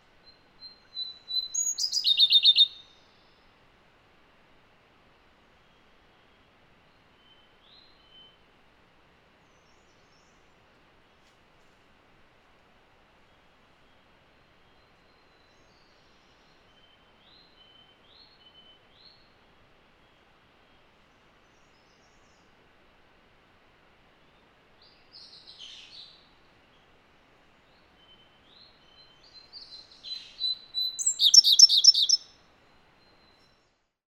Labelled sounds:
Indian Blue Robin (Larvivora brunnea)
- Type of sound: song